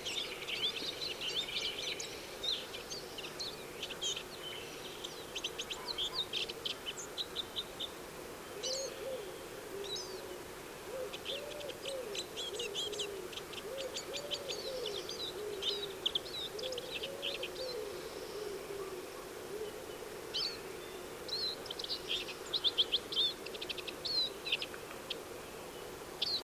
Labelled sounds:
Eurasian Siskin (Spinus spinus)
- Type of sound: song